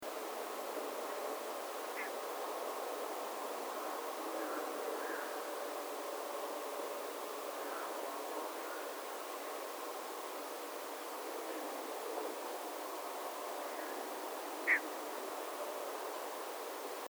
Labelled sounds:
Little Bittern (Ixobrychus minutus)
- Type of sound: call, flight call, nocturnal flight call
- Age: adult
- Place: Mortel, Mook en Middelaar, Limburg, Netherlands
- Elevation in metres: 20
- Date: 2020-05-29 23:46